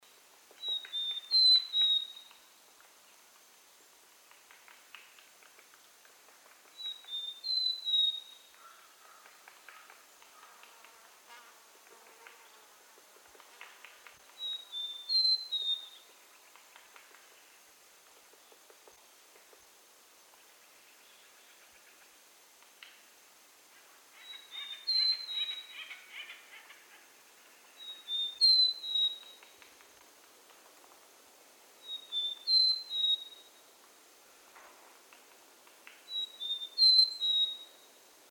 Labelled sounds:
Mountain Chickadee (Poecile gambeli)
- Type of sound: song
- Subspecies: baileyae
- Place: Middle Peak, San Diego, California, United States
- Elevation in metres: 1600
- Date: 2000-04-16